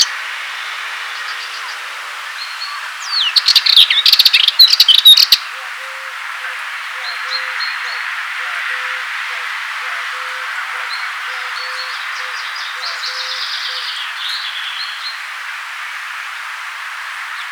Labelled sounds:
Sardinian Warbler (Curruca melanocephala)